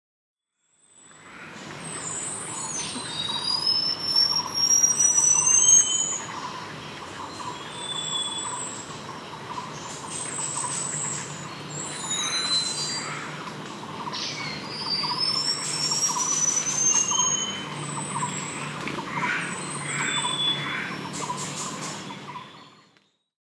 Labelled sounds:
Rufous-browed Flycatcher (Anthipes solitaris)
- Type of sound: song
- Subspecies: malayana
- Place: Fraser's Hill, Pahang, Malaysia
- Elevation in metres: 1200
- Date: 2019-09-15 10:00